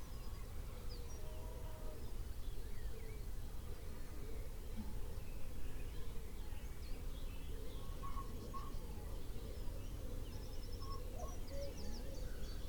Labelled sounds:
Common Cuckoo (Cuculus canorus)
- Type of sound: call